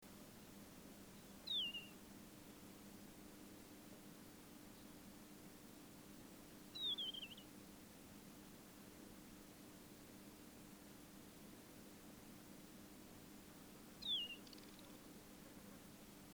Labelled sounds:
Desert Wheatear (Oenanthe deserti)
- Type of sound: song
- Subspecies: deserti
- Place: Sogetinskaya (Sogety Plain), Shonzhy (Chunzha), Kazakhstan
- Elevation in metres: 1000
- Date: 2007-05-07 09:00